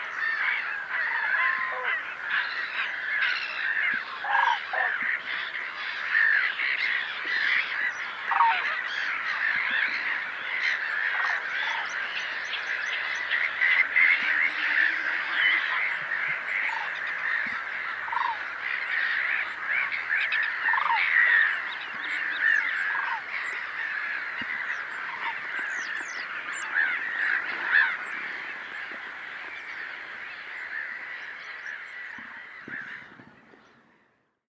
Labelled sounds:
Common Crane (Grus grus)